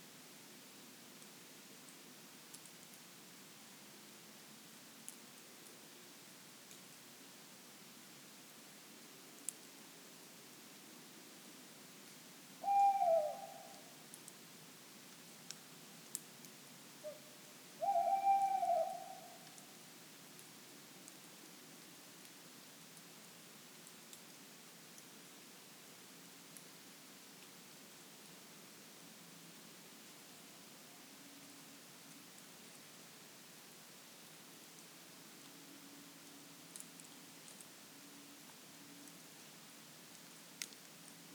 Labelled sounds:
Tawny Owl (Strix aluco)
- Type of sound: song